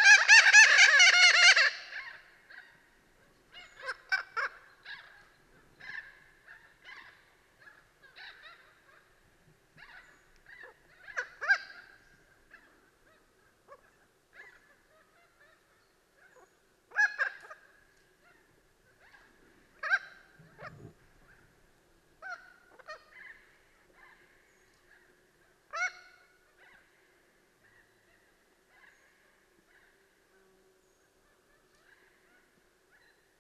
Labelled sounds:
Thick-billed Parrot (Rhynchopsitta pachyrhyncha)
- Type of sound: call